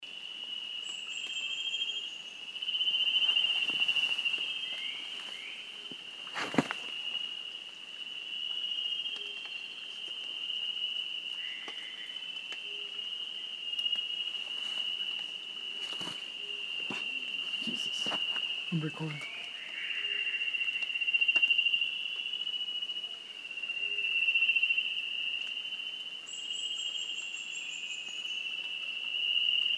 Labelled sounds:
Spotted Barbtail (Premnoplex brunnescens)
- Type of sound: song
- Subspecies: coloratus
- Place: San Lorenzo National Parks station, Santa Marta Mountains, Colombia
- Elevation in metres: 2200
- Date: 2016-05-04 17:00